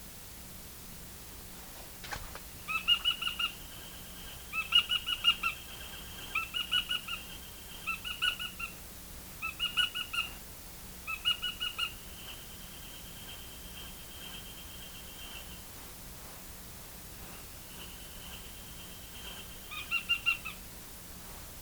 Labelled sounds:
Narino Tapaculo (Scytalopus vicinior)
- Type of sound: call
- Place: Reserva Natural Cerro El Ingles, Valle del Cauca, Colombia
- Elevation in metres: 2100
- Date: 2011-03-13 10:10